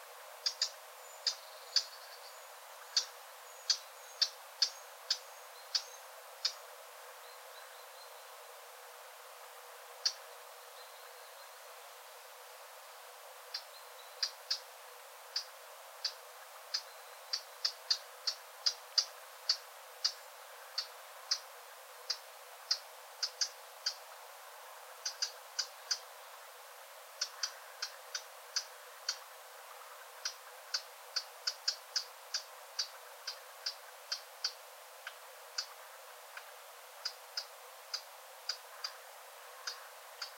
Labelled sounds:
Eurasian Blackcap (Sylvia atricapilla)
- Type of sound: alarm call
- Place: Bobingen / Schwettinger -in Bayern, Germany
- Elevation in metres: 516
- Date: 2018-09-06